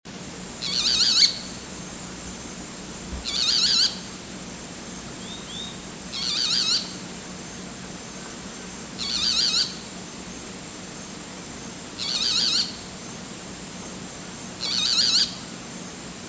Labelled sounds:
Boat-billed Flycatcher (Megarynchus pitangua)
- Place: Hacienda Cardonal, Colombia
- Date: 1996-04-05